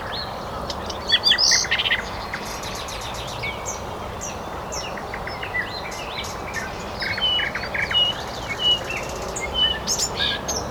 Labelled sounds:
Blyth's Reed Warbler (Acrocephalus dumetorum)
- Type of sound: song